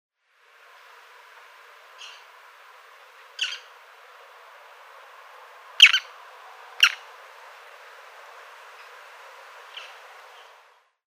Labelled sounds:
Roseate Tern (Sterna dougallii)
- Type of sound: flight call
- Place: Marathon, Monroe, Florida, United States
- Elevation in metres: 0
- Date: 2013-07-04 09:00
- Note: flying between buildings where Roseate and Least Terns hang out and I presume they nest, windy and lots of nearby traffic at this location